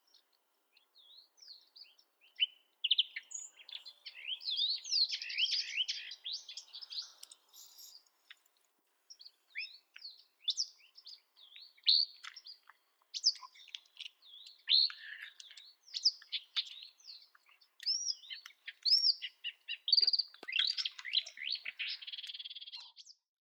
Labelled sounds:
Blyth's Reed Warbler (Acrocephalus dumetorum)
- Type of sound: song